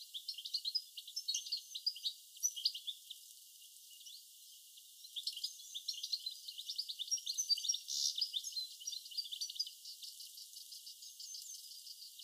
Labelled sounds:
European Goldfinch (Carduelis carduelis)